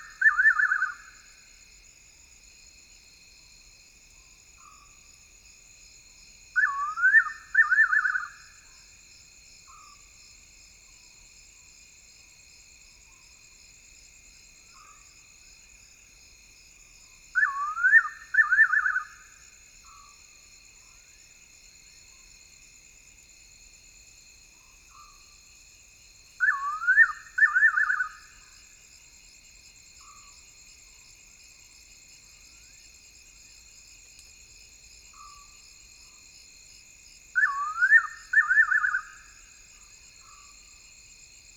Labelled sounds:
Fiery-necked Nightjar (Caprimulgus pectoralis)
- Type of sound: song